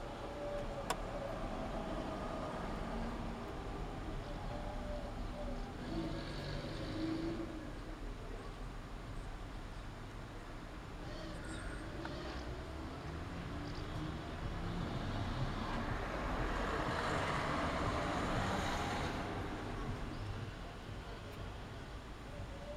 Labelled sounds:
Eurasian Collared Dove (Streptopelia decaocto)